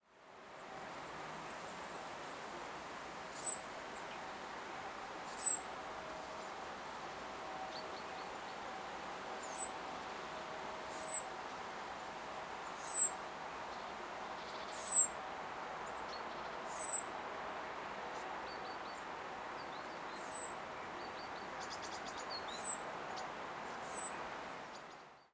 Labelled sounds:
European Robin (Erithacus rubecula)
- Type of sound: alarm call, call
- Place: Gemeinde Meiningen (near Meiningen), Feldkirch District, Vorarlberg, Austria
- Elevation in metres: 420
- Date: 2021-10-30 09:00